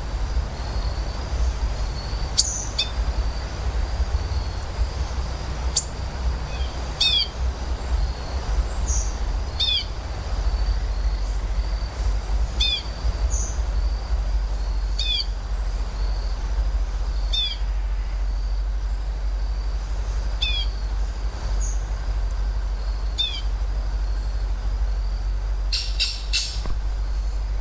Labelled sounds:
Orange-bellied Euphonia (Euphonia xanthogaster)
- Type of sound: call